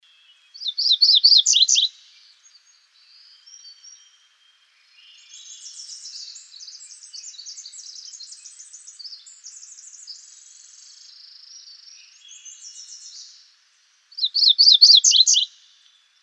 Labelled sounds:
MacGillivray's Warbler (Geothlypis tolmiei)
- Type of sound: song
- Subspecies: tolmiei
- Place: 10 km N of Stewart, British Columbia, Canada
- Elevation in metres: 80
- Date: 2014-06-24 05:00